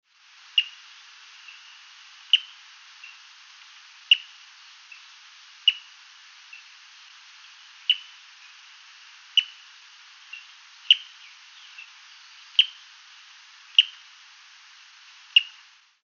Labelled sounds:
Small-billed Elaenia (Elaenia parvirostris)
- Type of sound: call
- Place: PN El Palmar, Entre Rios, Argentina
- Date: 1984-10-23